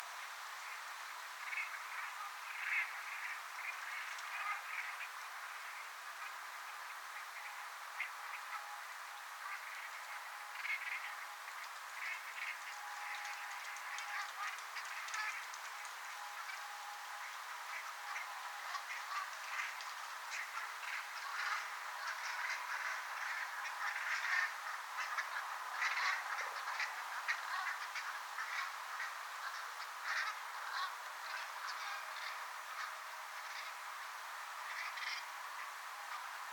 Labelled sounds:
Brant Goose (Branta bernicla)
- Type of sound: nocturnal flight call
- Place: Bremerhaven, Bremen, Germany
- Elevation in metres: 10
- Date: 2020-10-14 19:45